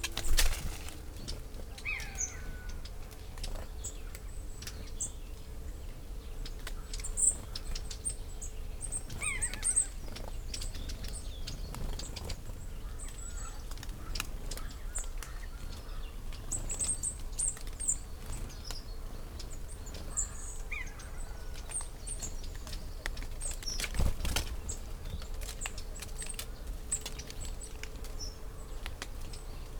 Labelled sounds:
Common Buzzard (Buteo buteo)